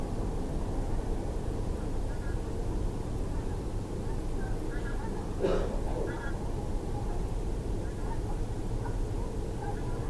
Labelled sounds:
Pink-footed Goose (Anser brachyrhynchus)
- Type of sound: flight call
- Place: Nieuwvliet, Sluis, Zeeland, Netherlands
- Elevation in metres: 0
- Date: 2021-10-23 09:04